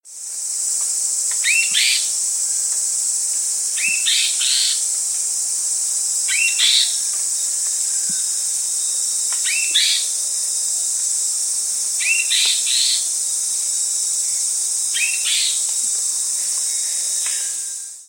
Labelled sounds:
Guianan Warbling Antbird (Hypocnemis cantator)
- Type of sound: call
- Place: Roura, Crique Saint-Georges, French Guiana
- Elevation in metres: 10
- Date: 2019-09-15 08:30